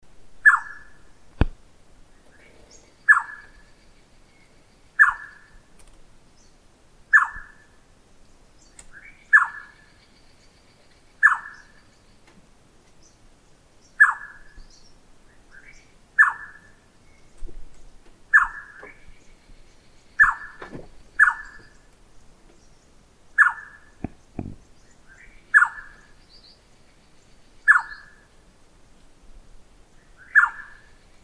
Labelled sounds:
Rusty-cheeked Scimitar Babbler (Erythrogenys erythrogenys)
- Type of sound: call
- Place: Mae Ai (near Malika), Mae Ai District, Chiang Mai, Thailand
- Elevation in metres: 1500
- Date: 2024-01-26 10:00